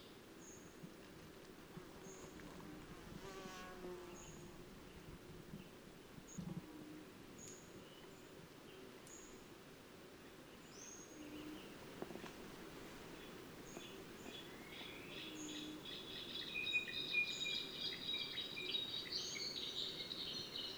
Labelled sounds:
Highland Guan (Penelopina nigra)